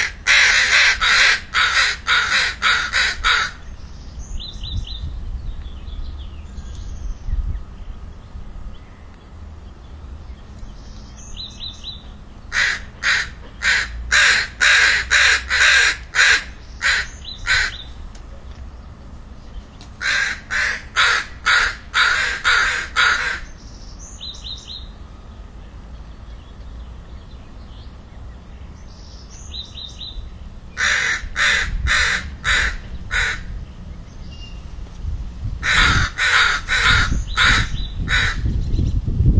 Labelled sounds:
American Crow (Corvus brachyrhynchos)
- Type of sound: call